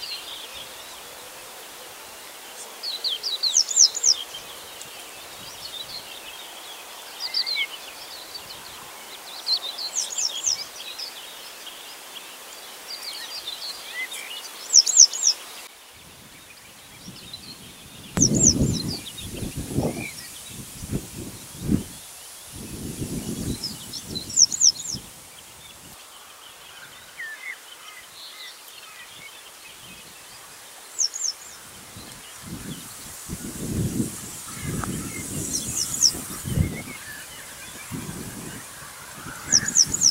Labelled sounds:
Western Yellow Wagtail (Motacilla flava)
- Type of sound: song